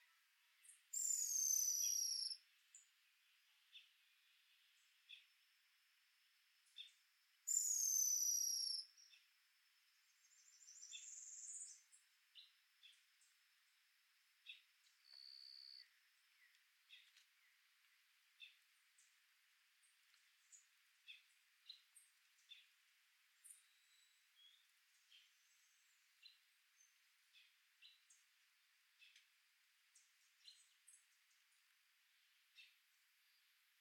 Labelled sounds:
White-whiskered Puffbird (Malacoptila panamensis)
- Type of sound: song
- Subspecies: poliopis
- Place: Mindo (near San Carlos), Cantón San Miguel de Los Bancos, Pichincha, Ecuador
- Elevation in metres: 1400
- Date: 2023-08-25 10:00